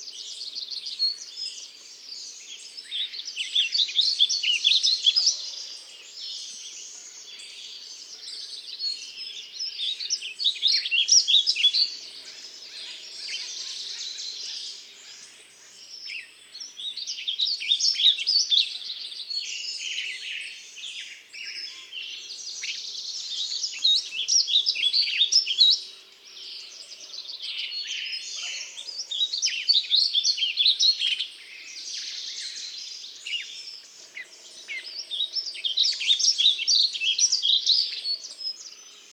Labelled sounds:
Warbling Vireo (Vireo gilvus)
- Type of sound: song